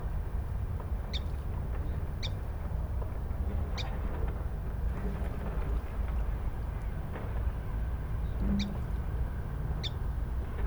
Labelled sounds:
Water Rail (Rallus aquaticus)
- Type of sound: call
- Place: Calceranica al lago, Provincia di Trento, Trentino-Alto Adige, Italy
- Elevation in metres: 460
- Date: 2017-10-20 15:00